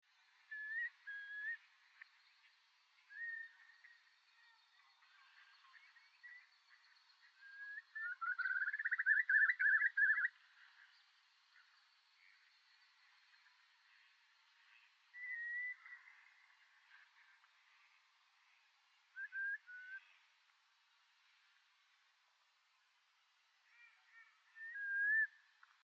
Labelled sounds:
Eurasian Curlew (Numenius arquata)
- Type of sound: flight call
- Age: adult
- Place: Chong Ming Dong Tan NR, China
- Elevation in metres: 0
- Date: 2021-12-21 10:00